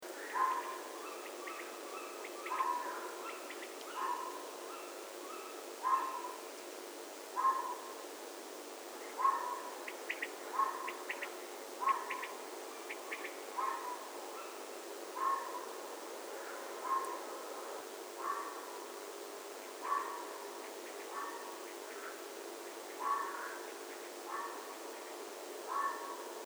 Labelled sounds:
Common Quail (Coturnix coturnix)
- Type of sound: call, flight call, nocturnal flight call, song
- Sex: male
- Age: adult
- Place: Mortel, Mook en Middelaar, Limburg, Netherlands
- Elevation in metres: 20
- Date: 2020-05-27 03:58
- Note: Night recording. Fox and Tawny Owl in background